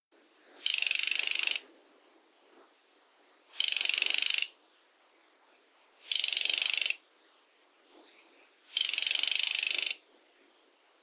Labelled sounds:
Baillon's Crake (Zapornia pusilla)
- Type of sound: song
- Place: De Ronde Venen (near Waverveen), De Ronde Venen, Utrecht, Netherlands
- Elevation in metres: -10
- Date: 2013-05-30 23:45